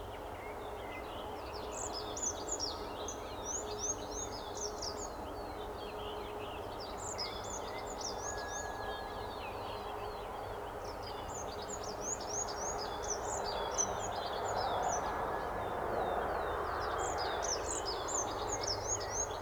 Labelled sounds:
Olive-backed Pipit (Anthus hodgsoni)
- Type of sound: song